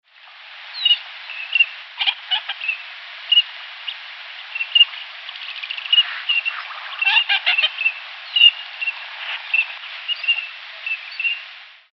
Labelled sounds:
Yellow-billed Teal (Anas flavirostris)
- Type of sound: call
- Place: Saladillo, Buenos Aires, Argentina